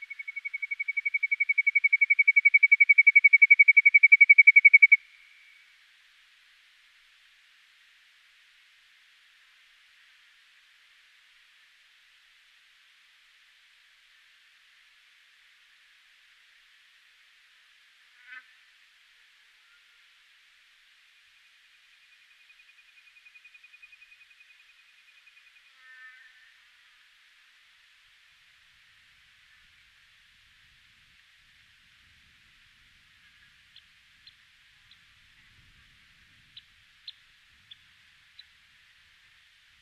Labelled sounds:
Darwin's Nothura (Nothura darwinii)
- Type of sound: song